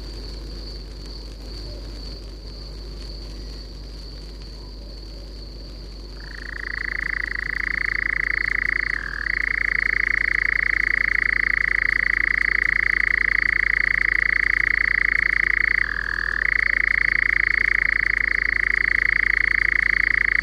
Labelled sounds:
European Nightjar (Caprimulgus europaeus)
- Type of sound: song